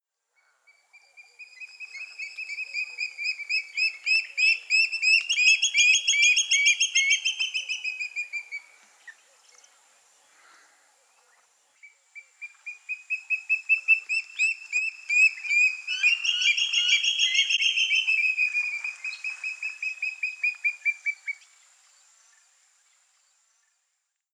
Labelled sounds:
Senegal Thick-knee (Burhinus senegalensis)
- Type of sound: call
- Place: Kombo East, West Coast Region, Gambia
- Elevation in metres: 10
- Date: 2018-10-20 09:33
- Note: a group of 8-10 birds of wich two were calling when they saw me